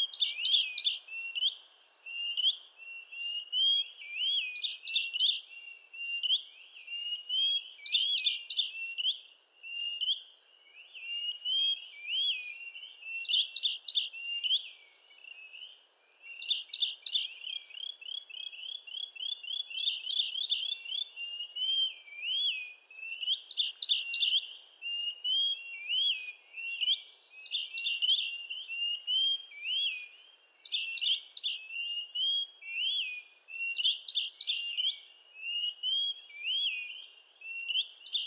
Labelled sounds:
Greater Pewee (Contopus pertinax)
- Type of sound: dawn song